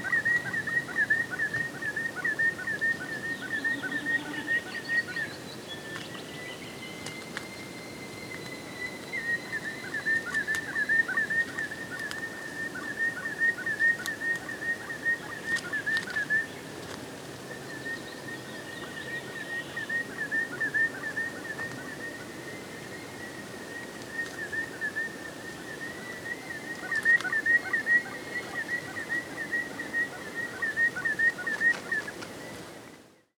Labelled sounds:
Common Greenshank (Tringa nebularia)
- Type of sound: song